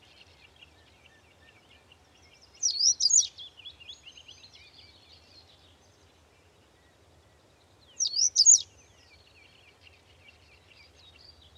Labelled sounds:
Citrine Wagtail (Motacilla citreola)
- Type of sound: song